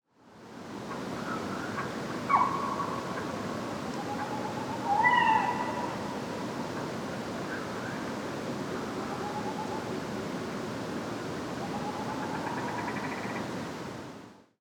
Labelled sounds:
Boreal Owl (Aegolius funereus)
- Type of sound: call
- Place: Älvdalen Municipality, Dalarna County, Sweden
- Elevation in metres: 700
- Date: 2022-05-30 00:30